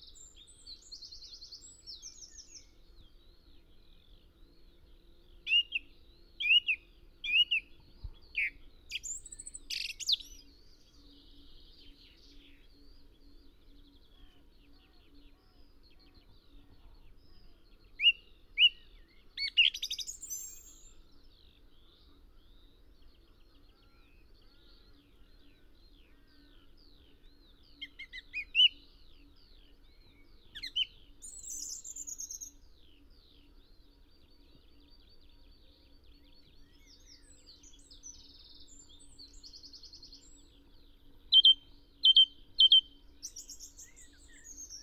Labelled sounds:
Song Thrush (Turdus philomelos)
- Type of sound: song